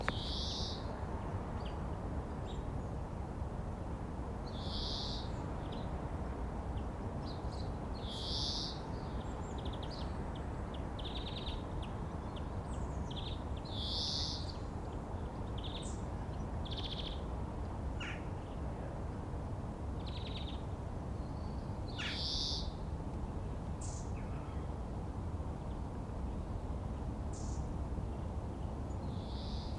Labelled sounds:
European Greenfinch (Chloris chloris)
- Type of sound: call
- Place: Ireland (near Cork), Cork City, County Cork, Ireland
- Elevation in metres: 40
- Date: 2021-01-28 03:30
- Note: iphone recording